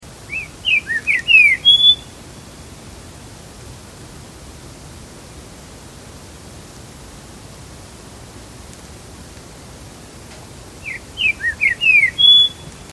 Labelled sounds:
Streaked Saltator (Saltator striatipectus)
- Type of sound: song
- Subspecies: peruvianus
- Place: Chachapuyas pruwinsya, Amazonas, Peru
- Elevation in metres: 1900
- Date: 2017-08-01 08:53
- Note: Same bird as XC411384